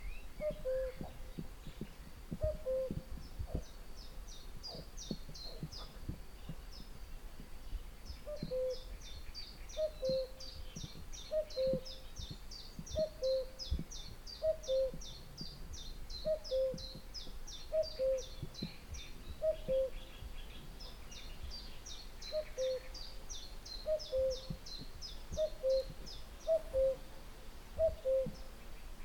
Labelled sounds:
Common Cuckoo (Cuculus canorus)
- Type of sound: song
- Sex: male
- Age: adult
- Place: Arrondissement de Châlons-en-Champagne (near Belval-en-Argonne), Marne, Grand Est, France
- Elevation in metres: 160
- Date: 2022-05-31 19:44